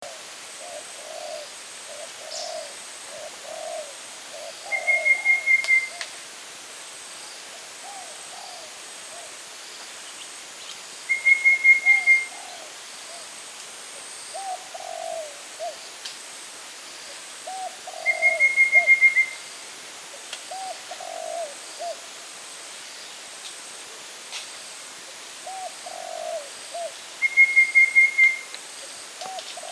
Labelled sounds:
Rufous-fronted Babbler (Cyanoderma rufifrons)
- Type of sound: call
- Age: adult
- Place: Dawei (near Banchaung), Dawei, Tanintharyi Region, Myanmar
- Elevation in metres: 550
- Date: 2019-02-23 07:00